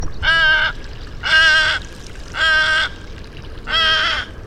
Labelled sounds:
Little Egret (Egretta garzetta)
- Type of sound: flight call
- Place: Bik'at Beit She'an (near Kfar Ruppin), North District, Israel
- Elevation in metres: -250
- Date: 2019-04-06 10:30
- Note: wildtronics mono amplified Tascam DR05 Audacity, Norm -2 db y aufilter